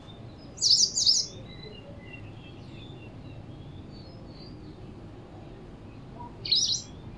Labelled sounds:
White Wagtail (Motacilla alba)
- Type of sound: call
- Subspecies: alba
- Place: Lampang, Mueang Lampang District, Lampang, Thailand
- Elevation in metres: 240
- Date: 2020-11-13 17:00